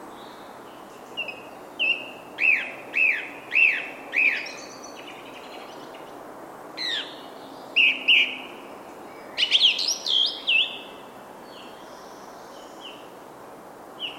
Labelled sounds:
Song Thrush (Turdus philomelos)
- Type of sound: song